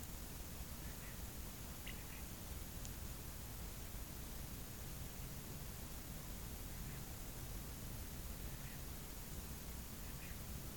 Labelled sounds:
Common Quail (Coturnix coturnix)
- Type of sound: song
- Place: Arrondissement Mechelen (near Bornem), Antwerp, Flanders, Belgium
- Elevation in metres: 0
- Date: 2022-07-04 22:00